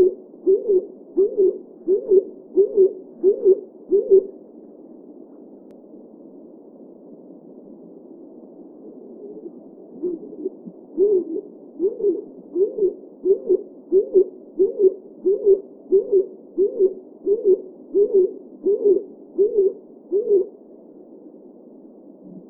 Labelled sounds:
Stock Dove (Columba oenas)
- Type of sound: song